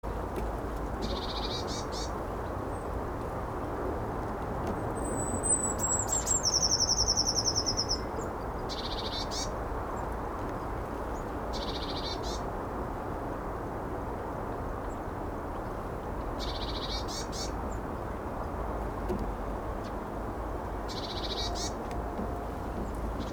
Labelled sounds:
Eurasian Blue Tit (Cyanistes caeruleus)
- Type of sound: call, song
- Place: Cheboksary, Gorod Cheboksary, Chuvashia, Russian Federation
- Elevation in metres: 150
- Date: 2020-04-10 12:30